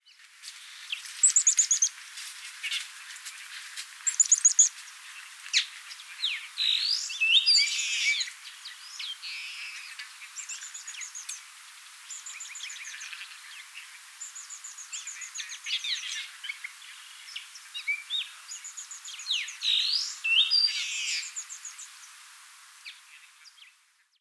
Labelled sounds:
Plain-mantled Tit-Spinetail (Leptasthenura aegithaloides)
- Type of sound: call
- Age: adult
- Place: Cerro Manquehue, Chile
- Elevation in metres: 1500
- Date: 2020-09-15 11:30